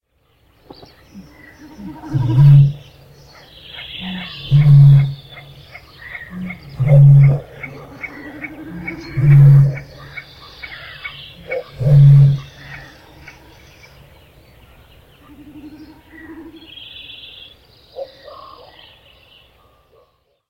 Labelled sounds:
Eurasian Bittern (Botaurus stellaris)
- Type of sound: song
- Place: Kassinsaari, Putkilahti, Jyväskylä, Finland
- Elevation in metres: 80
- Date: 2008-04-27 07:00